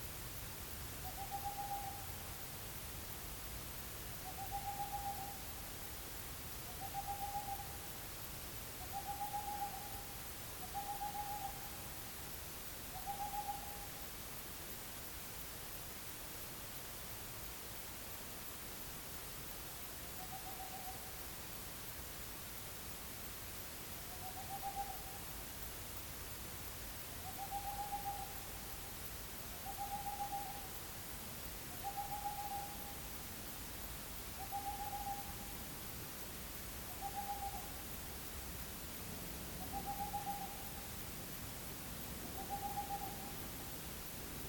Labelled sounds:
Boreal Owl (Aegolius funereus)